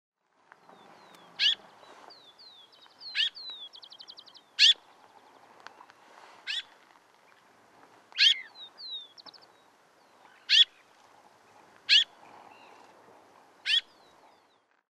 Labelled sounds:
Austral Thrush (Turdus falcklandii)
- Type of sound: call
- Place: Porvenir, XII Región, Chile
- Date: 2018-12-11 16:00